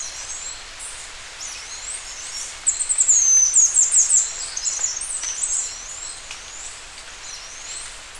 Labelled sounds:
Montane Woodcreeper (Lepidocolaptes lacrymiger)
- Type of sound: song
- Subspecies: aequatorialis
- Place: San Isidro lodge, Napo, Ecuador
- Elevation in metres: 1800
- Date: 2006-02-14 11:00
- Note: ID certainty 100%. (Archiv. tape 191 side B track 32 seq. A)